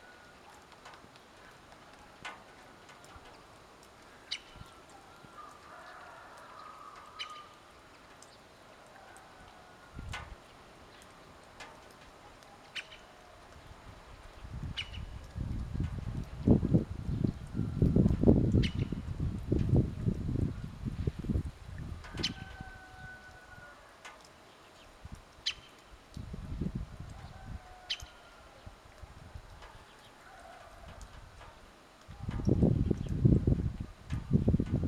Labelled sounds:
Great Spotted Woodpecker (Dendrocopos major)
- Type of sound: call